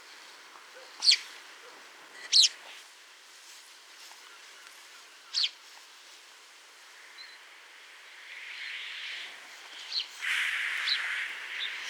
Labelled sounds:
Richard's Pipit (Anthus richardi)
- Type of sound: flight call
- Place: Armorique Natural Regional Park (near Ouessant), Finistère, Bretagne, France
- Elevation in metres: 30
- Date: 2018-11-03 14:00